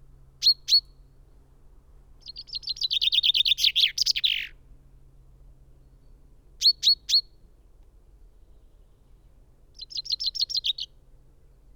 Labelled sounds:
Common Chaffinch (Fringilla coelebs)